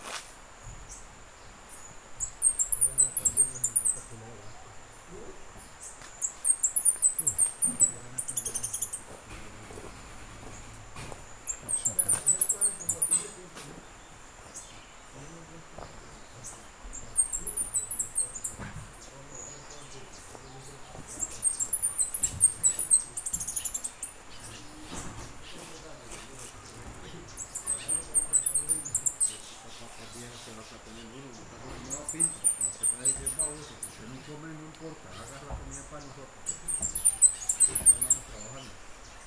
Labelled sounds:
Orange-billed Sparrow (Arremon aurantiirostris)
- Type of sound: song